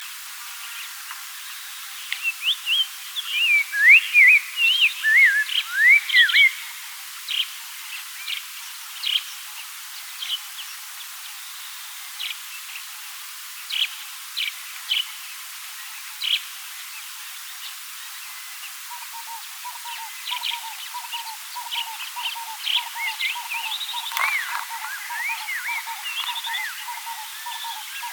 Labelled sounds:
Black-crowned Tchagra (Tchagra senegalus)
- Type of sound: song
- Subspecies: senegalus
- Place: Bouna, Savanes, Ivory Coast
- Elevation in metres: 200
- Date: 2018-01-24 07:30
- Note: two strophes of song, first one near and clear, second one a bit further away. The recording was made in savannah habitat very close to gallery forest along the banks of Comoe River